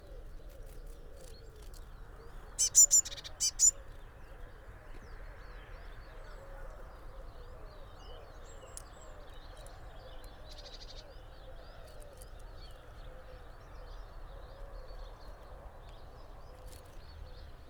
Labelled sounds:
Eurasian Blue Tit (Cyanistes caeruleus)
- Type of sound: call
- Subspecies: obscurus
- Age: adult
- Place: Ryedale District, (near Helperthorpe), North Yorkshire, England, United Kingdom
- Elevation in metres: 80
- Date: 2020-02-05 06:46